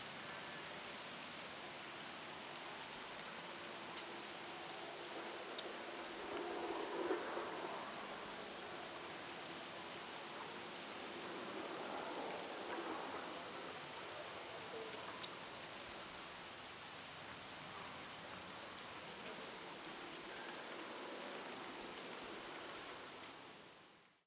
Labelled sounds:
Common Firecrest (Regulus ignicapilla)
- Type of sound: alarm call?